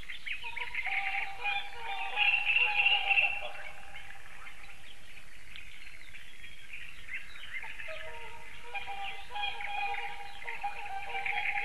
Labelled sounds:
Whooper Swan (Cygnus cygnus)
- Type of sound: call